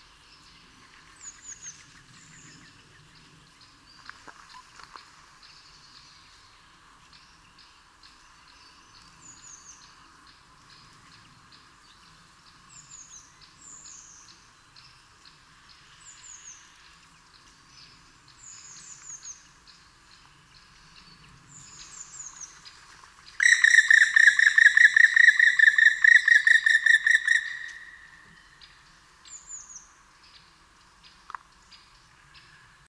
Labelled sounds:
Black Woodpecker (Dryocopus martius)
- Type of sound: alarm call